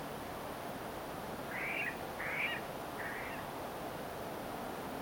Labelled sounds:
Water Rail (Rallus aquaticus)
- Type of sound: flight call, nocturnal flight call
- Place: Rochefort, Charente-Maritime, Nouvelle-Aquitaine, France
- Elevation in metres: 0
- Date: 2019-04-12 00:30
- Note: NFC, Nocturnal Migration, Flight Call